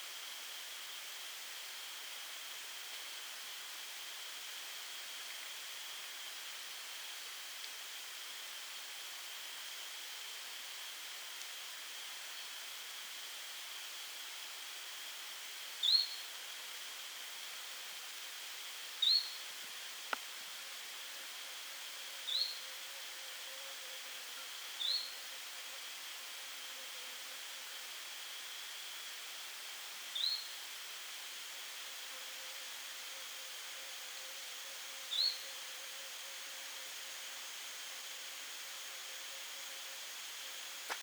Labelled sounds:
Painted Manakin (Machaeropterus eckelberryi)
- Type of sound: song